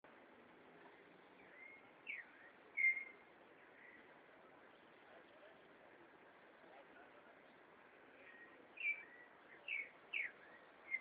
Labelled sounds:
Tropical Mockingbird (Mimus gilvus)
- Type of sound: call, song
- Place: Maracay, Girardot, Aragua, Venezuela
- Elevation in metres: 460
- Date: 2014-05-29 02:00